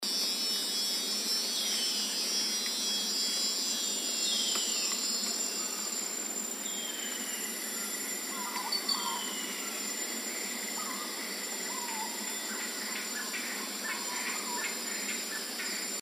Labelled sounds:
White-browed Hawk (Leucopternis kuhli)
- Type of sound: song
- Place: Bacia 125, Santarém, PA, Brazil
- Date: 2011-02-08 09:20